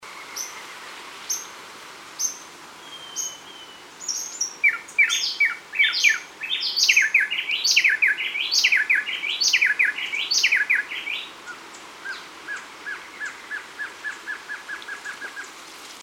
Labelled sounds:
Buff-breasted Wren (Cantorchilus leucotis)
- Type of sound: song
- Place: Santarém, Pará, Brazil
- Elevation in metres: 0
- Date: 2000-11-28 09:02
- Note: Ilha do Igarapé-açu, opposite Santarém, between Rios Tapajós and Amazonas - degraded secondary growth beside igarapé